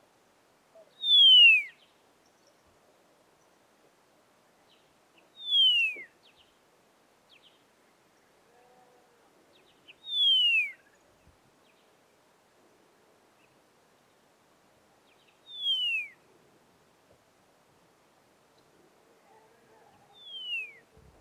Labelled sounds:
Karoo Long-billed Lark (Certhilauda subcoronata)
- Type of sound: call